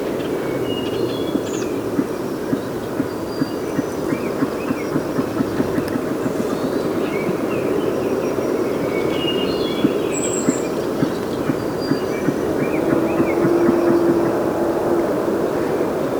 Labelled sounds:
Ruffed Grouse (Bonasa umbellus)
- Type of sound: drumming
- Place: Big Bar Lake, Canada
- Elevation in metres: 1100
- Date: 2019-04-28 13:30
- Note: Recording normalized to -3 dB. Might need a good headphone to hear the low-frequency drumming